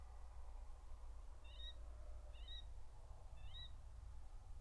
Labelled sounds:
Little Grebe (Tachybaptus ruficollis)
- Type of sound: nocturnal flight call
- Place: Kristinelund, Mörbylånga Municipality, Kalmar län, Sweden
- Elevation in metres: 20
- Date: 2022-05-15 22:34
- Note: My instinct is telling me Water Rail (Rallus aquaticus) but I may be wrong